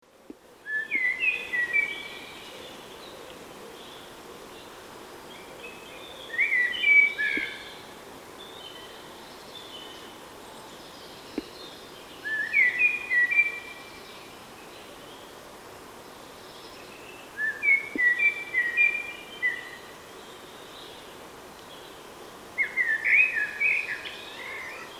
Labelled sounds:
Common Blackbird (Turdus merula)
- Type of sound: song
- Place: Great Britain (near Trimpley), Worcestershire, England, United Kingdom
- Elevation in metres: 60
- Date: 2021-02-28 08:30